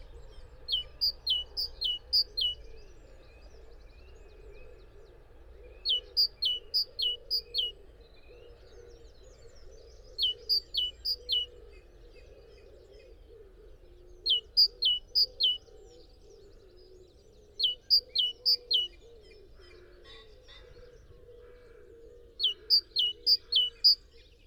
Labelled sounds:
Great Tit (Parus major)
- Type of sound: song